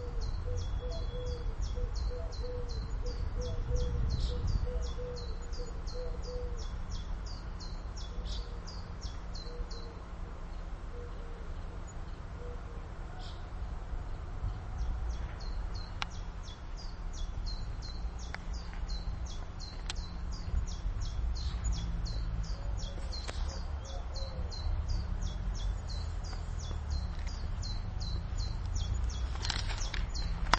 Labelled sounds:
Common Chiffchaff (Phylloscopus collybita)
- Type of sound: song